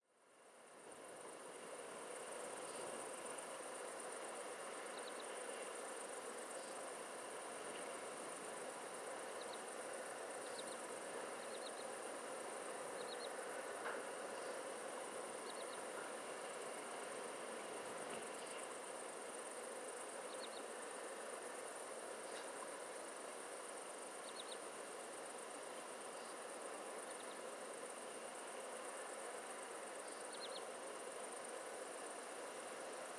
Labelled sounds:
Wood Sandpiper (Tringa glareola)
- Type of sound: nocturnal flight call
- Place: Landsort, Nynäshamn Municipality, Stockholms län, Sweden
- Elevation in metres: 10
- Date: 2023-08-22 22:00
- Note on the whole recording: Slightly atypical call